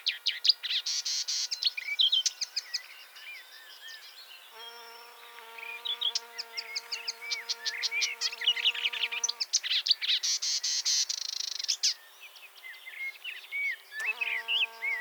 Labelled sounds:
Marsh Warbler (Acrocephalus palustris)